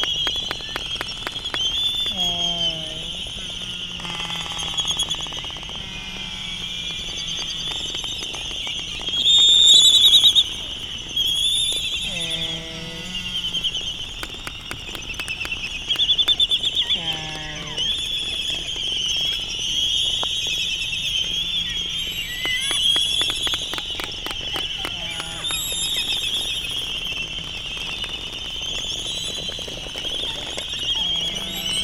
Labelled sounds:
Laysan Albatross (Phoebastria immutabilis)